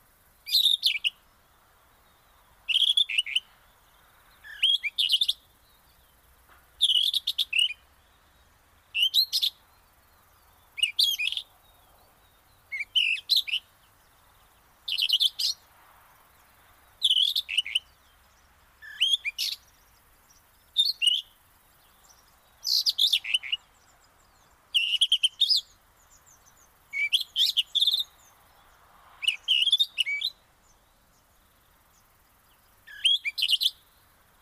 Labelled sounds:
Rufous-tailed Scrub Robin (Cercotrichas galactotes)
- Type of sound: song